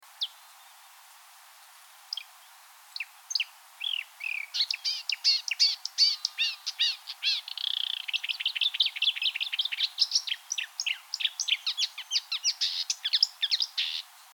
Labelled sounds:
Marsh Warbler (Acrocephalus palustris)
- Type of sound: song
- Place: Shetland, United Kingdom
- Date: 2009-06-13